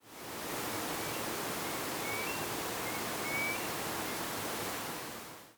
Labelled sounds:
Eurasian Stone-curlew (Burhinus oedicnemus)
- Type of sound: nocturnal flight call
- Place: Santa Maria, Mato Santo Espírito(near Tavira), Tavira, Faro, Portugal
- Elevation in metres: 30
- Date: 2020-03-12 01:08